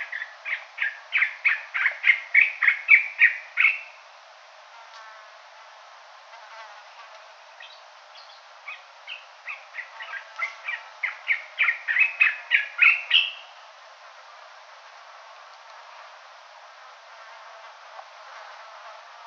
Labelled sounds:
Yellow-whiskered Greenbul (Eurillas latirostris)
- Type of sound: song